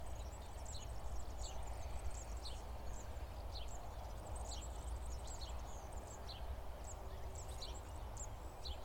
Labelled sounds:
European Serin (Serinus serinus)
- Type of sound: song
- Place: Baix Camp (near Cambrils), Tarragona, Catalunya, Spain
- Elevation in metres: 0
- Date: 2020-06-01 10:00